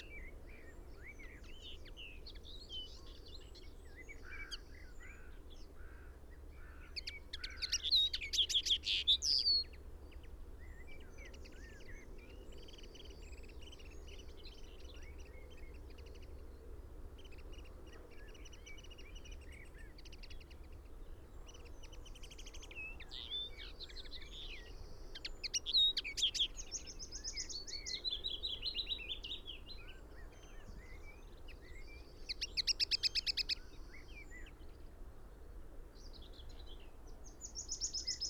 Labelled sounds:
Common Linnet (Linaria cannabina)
- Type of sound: song